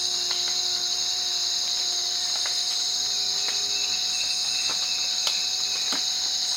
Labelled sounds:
Black-headed Antbird (Percnostola rufifrons)
- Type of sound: song
- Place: PSF24, Colombia
- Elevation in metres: 220
- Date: 2019-08-16 07:26